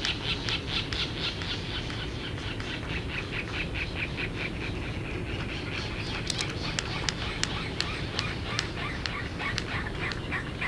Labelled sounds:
White Tern (Gygis alba)
- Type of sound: call